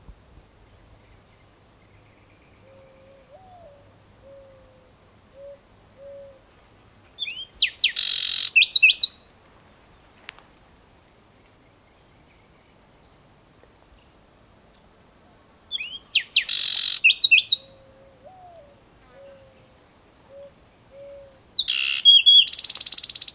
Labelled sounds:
Zapata Wren (Ferminia cerverai)
- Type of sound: song